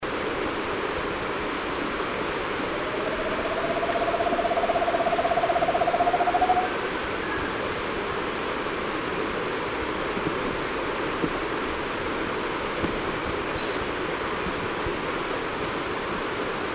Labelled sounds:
Giant Antpitta (Grallaria gigantea)
- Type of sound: song
- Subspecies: hylodroma
- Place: Pichincha: 1 km SSW Tandayapa, Ecuador
- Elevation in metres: 1850
- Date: 1991-11-06